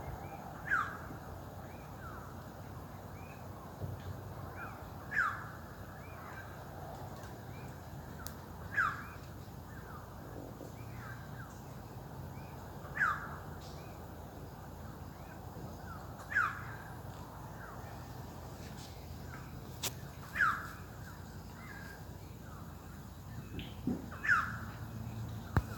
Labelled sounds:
Helmeted Friarbird (Philemon buceroides)
- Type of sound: dawn song